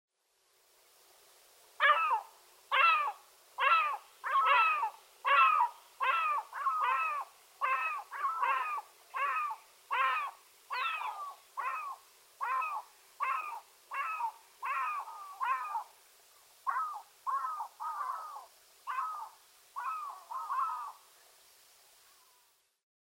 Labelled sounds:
Kelp Gull (Larus dominicanus)
- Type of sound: call
- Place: Alrededores de Puerto Madryn, Chubut, Argentina
- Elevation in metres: 0
- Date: 2003-11-29